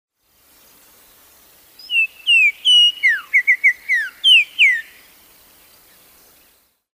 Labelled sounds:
Altamira Oriole (Icterus gularis)
- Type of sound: song
- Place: Santa Ana National Wildlife Refuge, Texas, United States
- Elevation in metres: 30
- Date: 2016-12-21 09:18